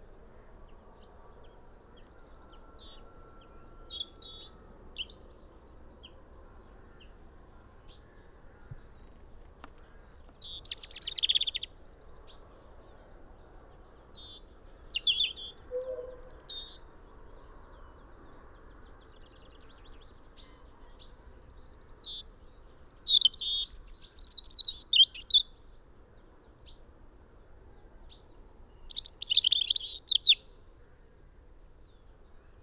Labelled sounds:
European Robin (Erithacus rubecula)
- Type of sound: song